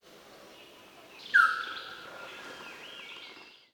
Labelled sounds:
Blue-rumped Pitta (Hydrornis soror)
- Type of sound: song
- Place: Phong Nha-Ke Bang National Park, Bo Trach District, Quang Binh province, Vietnam
- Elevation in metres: 260
- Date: 2013-01-13 08:50